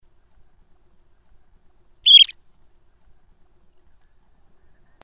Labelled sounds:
Rufous-chested Plover (Charadrius modestus)
- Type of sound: call
- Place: Pali Aike entrance road, XII Region, Chile
- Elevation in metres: 120
- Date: 2011-10-27 10:00
- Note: call from a flushing bird